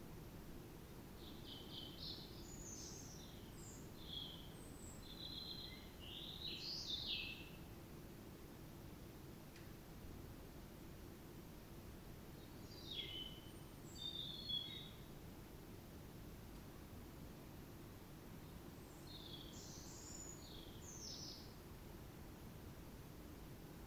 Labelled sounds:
European Robin (Erithacus rubecula)
- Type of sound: song
- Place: Region Hannover (near Uetze), Niedersachsen, Germany
- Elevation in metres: 50
- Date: 2021-05-03 22:00
- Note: Olympus LS-P2 - recording not modified. Recorded during NocMig session at a barn, just below the roof searching for barn owl. Location: At the edge of Uetze/ village